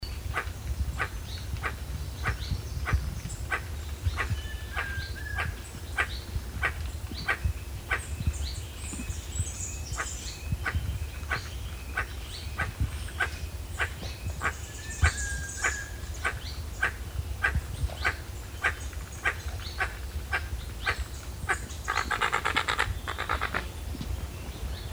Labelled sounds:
White-throated Toucanet (Aulacorhynchus albivitta)
- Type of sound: song
- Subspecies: albivitta
- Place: Cundinamarca: 5 km NNE Guayabetal, Colombia
- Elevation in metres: 2200
- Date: 2011-02-27 11:00